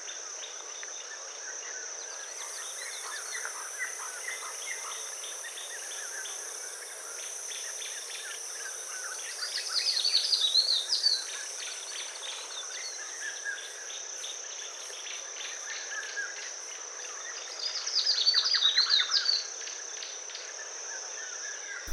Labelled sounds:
Green Crombec (Sylvietta virens)
- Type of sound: song